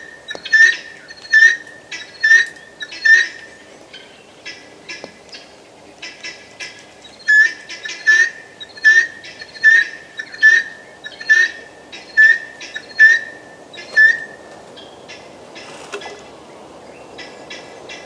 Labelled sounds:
Helmeted Guineafowl (Numida meleagris)